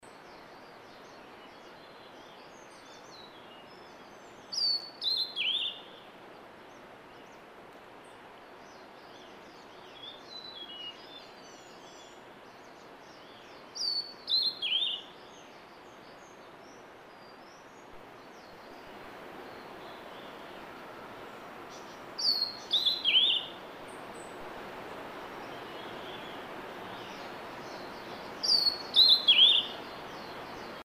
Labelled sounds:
Steere's Liocichla (Liocichla steerii)
- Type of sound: song
- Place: Taroko Gorge, Taiwan
- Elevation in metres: 1400
- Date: 2009-04-24 07:00